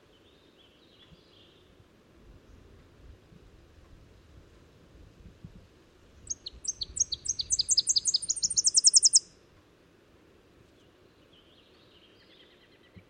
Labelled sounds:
Tennessee Warbler (Leiothlypis peregrina)
- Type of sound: song